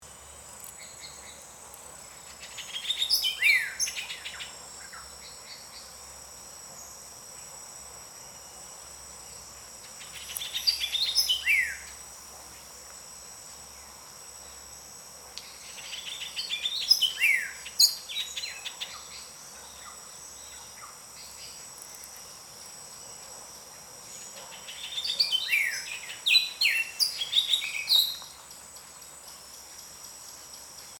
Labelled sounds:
Olivaceous Saltator (Saltator olivascens)
- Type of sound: duet, song
- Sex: female, male
- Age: adult
- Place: Los Colores Ecoparque, Puerto Triunfo, Antioquia, Colombia
- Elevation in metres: 400
- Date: 2022-10-04 06:00
- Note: About 10m away in manicured hotel grounds surrounded by forest